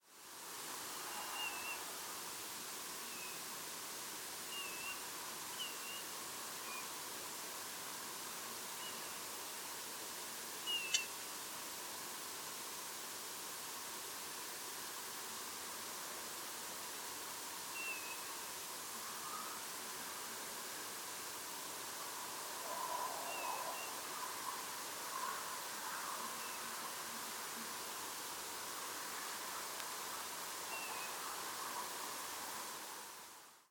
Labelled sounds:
Grey Plover (Pluvialis squatarola)
- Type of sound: nocturnal flight call
- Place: Pinneberg (near Elmshorn), Schleswig-Holstein, Germany
- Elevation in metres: 10
- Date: 2019-09-22 02:14